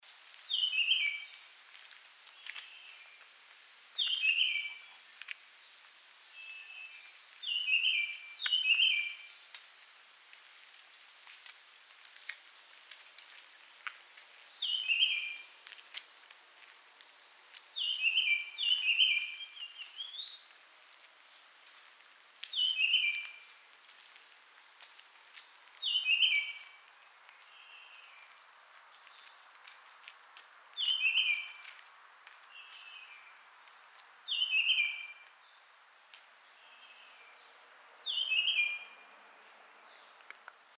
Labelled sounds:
White-breasted Wood Wren (Henicorhina leucosticta)
- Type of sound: song
- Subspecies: prostheleuca
- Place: Reserva de la Biosfera Selva el Ocote, Chiapas, Mexico
- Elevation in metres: 800
- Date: 2015-03-20 07:48